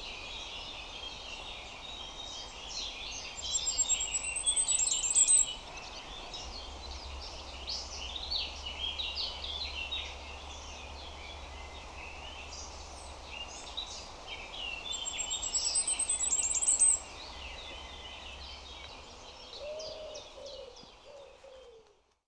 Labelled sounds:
Common Firecrest (Regulus ignicapilla)
- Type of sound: song